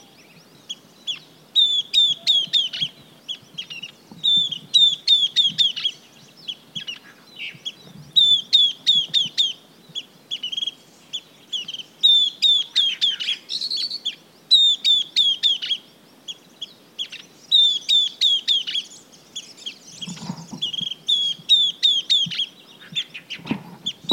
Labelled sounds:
Southern Beardless Tyrannulet (Camptostoma obsoletum)
- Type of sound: song